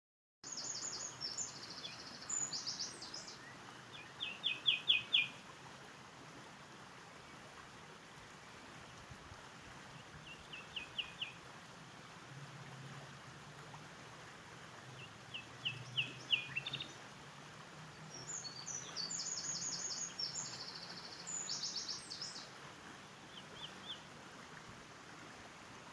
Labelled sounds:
Common Nightingale (Luscinia megarhynchos)
- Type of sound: song
- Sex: male
- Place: Castel Focognano (near Rassina), Provincia di Arezzo, Toscana, Italy
- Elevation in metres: 300
- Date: 2020-05-17 16:00